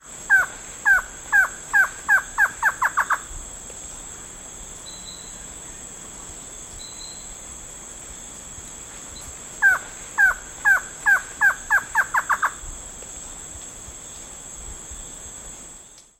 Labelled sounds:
Northern Slaty Antshrike (Thamnophilus punctatus)
- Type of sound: song
- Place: Rio Grande forest reserve, Bolívar, Venezuela
- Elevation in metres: 160
- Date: 2014-04-22 00:00